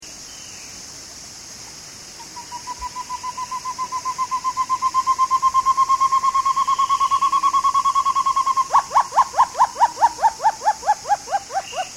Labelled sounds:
Short-tailed Antthrush (Chamaeza campanisona)
- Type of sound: song
- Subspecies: boliviana
- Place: Serranías Beu & Chepete, Pilón Lajas Biosphere R., La Paz, Bolivia
- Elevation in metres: 750
- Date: 1998-09-14 10:37
- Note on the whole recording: At 1300 m. Recording shortened for the web